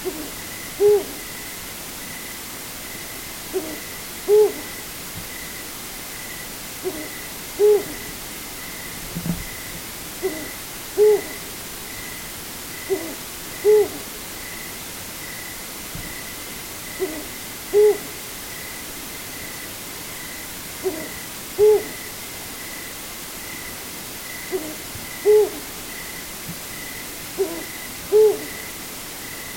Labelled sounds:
Flammulated Owl (Psiloscops flammeolus)
- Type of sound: call